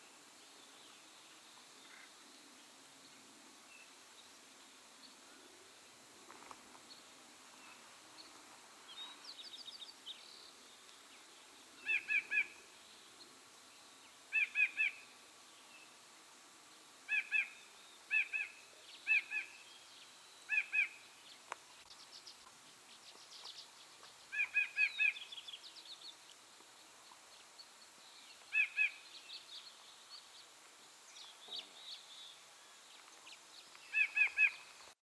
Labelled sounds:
White-breasted Nuthatch (Sitta carolinensis)
- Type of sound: song